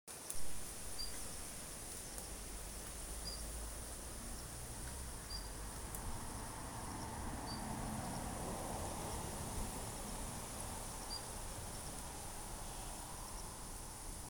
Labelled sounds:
Sakhalin Leaf Warbler (Phylloscopus borealoides)
- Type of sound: call
- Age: adult
- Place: Shanghai, Shanghai, China
- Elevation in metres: 0
- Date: 2021-09-11 13:03